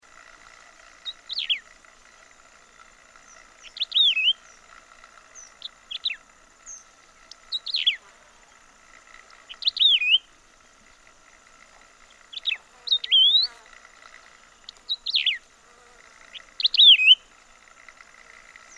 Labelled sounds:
Wedge-tailed Grass Finch (Emberizoides herbicola)
- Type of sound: song
- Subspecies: sphenurus
- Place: Pucapamba, Zamora-Chinchipe, Ecuador
- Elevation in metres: 1100
- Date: 2012-04-09 10:00
- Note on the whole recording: about a half hour after playback, bird was sitting on top of a tall shrub at the edge of a grassy field